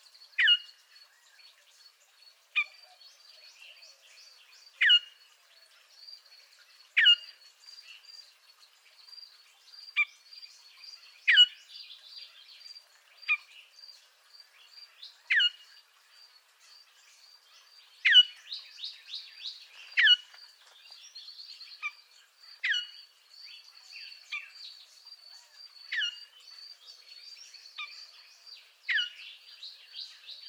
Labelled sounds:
Bullock's Oriole (Icterus bullockii)
- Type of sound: call